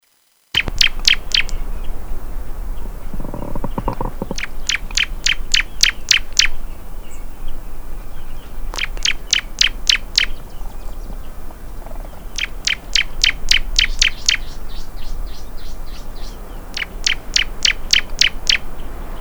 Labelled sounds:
Grey-backed Camaroptera (Camaroptera brevicaudata)
- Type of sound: song
- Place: Borena, Oromia, Ethiopia
- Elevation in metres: 1300
- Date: 2011-11-12 13:01